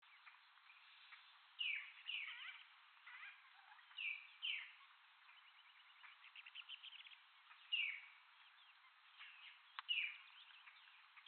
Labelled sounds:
Cuban Blackbird (Ptiloxena atroviolacea)
- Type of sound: call
- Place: La Turba, Cienaga de Zapata, Matanzas, Cuba
- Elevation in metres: 10
- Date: 2014-12-30 07:23
- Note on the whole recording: Different bird from XC318267, a few hundred metres further down track, calling from perch several metres above head height in tree. Time between calls and number of calls close together vary considerably through recording. Recording filtered to remove very low and very high frequency sounds